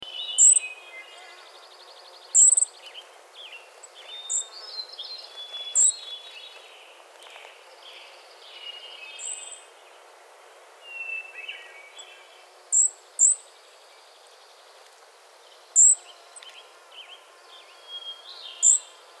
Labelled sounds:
Golden-crowned Kinglet (Regulus satrapa)
- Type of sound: call
- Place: Kebler Pass, Gunnison Co., Colorado, United States
- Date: 2007-07-07 13:50